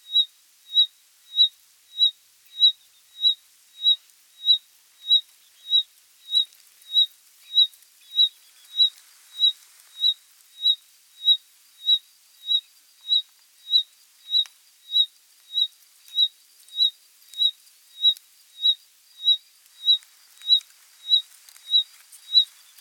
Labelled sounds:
Cricket Warbler (Spiloptila clamans)
- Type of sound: call
- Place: Oued Jenna, Western Sahara, Morocco
- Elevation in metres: 280
- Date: 2016-03-04 07:30